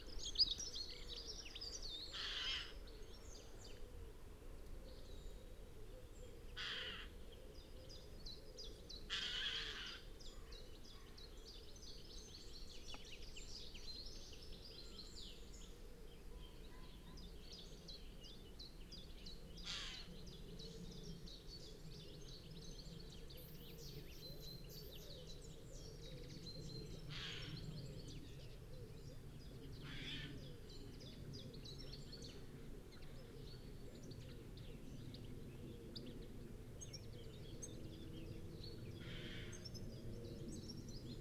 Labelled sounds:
Eurasian Jay (Garrulus glandarius)
- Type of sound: call
- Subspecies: glandarius
- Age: adult
- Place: Ryedale District (near West Lutton), North Yorkshire, England, United Kingdom
- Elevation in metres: 100
- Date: 2022-04-18 08:22
- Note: Jay call ... not edited ... background noise